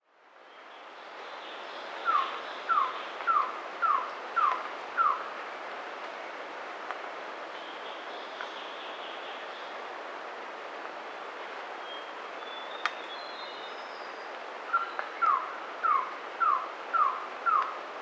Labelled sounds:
Red-headed Trogon (Harpactes erythrocephalus)
- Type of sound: song
- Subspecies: chaseni
- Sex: female
- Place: Selangor; Fraser's Hill, Malaysia
- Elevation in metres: 1300
- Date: 2017-01-21 09:04